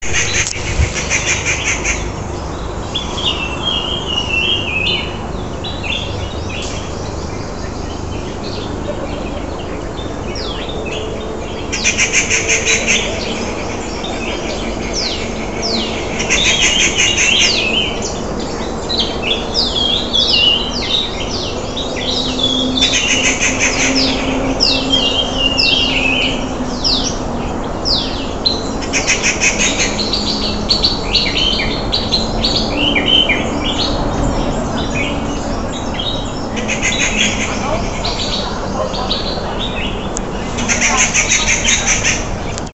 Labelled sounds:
Rufous Treepie (Dendrocitta vagabunda)
- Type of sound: call
- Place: Raigad, Maharashtra, India
- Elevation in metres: 260
- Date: 2013-01-27 09:00